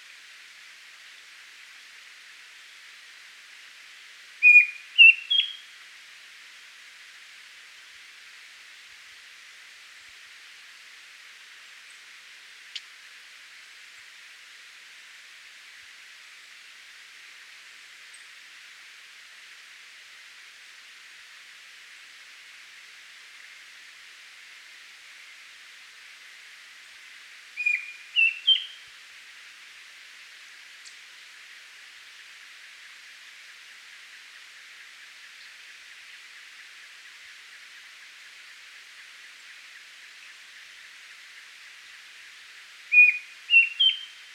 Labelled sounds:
Brown-banded Antpitta (Grallaria milleri)
- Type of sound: song